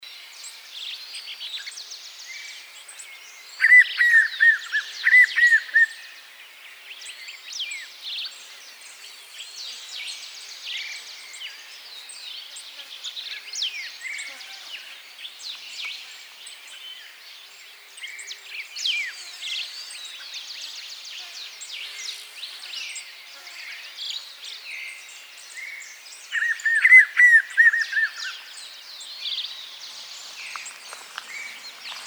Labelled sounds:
Chaco Puffbird (Nystalus striatipectus)
- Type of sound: song
- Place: Chilon cattle tank, SW of Comarapa, Santa Cruz dept., Bolivia
- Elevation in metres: 1600
- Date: 2012-12-31 10:00
- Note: Response to playback from a pair perched about 6m up in trees around cattle pond in deciduous woodland. After more playback, they separated and flew overhead. This pair was collected (LSUMZ, MNKM)